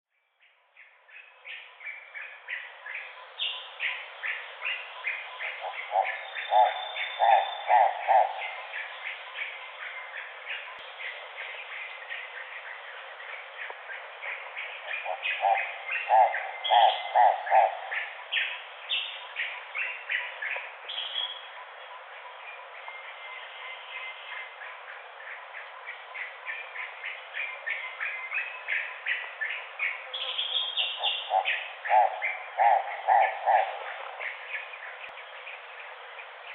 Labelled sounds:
Hartlaub's Turaco (Tauraco hartlaubi)
- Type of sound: call
- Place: Gatwamba Forest, Kenya
- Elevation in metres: 2300
- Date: 2015-11-02 11:30